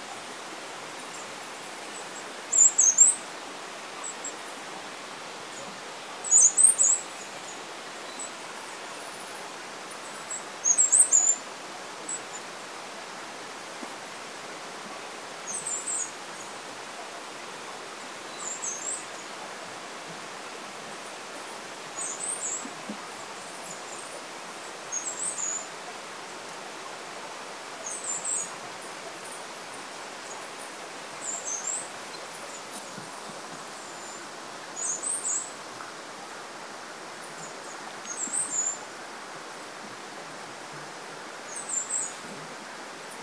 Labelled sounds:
Wrenthrush (Zeledonia coronata)
- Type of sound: call